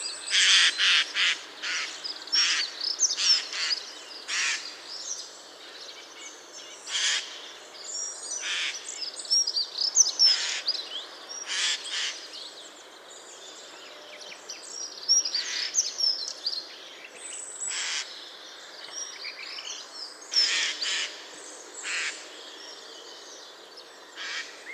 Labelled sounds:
Eurasian Jay (Garrulus glandarius)
- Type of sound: call
- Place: Raizeux, Yvelines, Île-de-France, France
- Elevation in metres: 130
- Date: 2020-02-20 11:00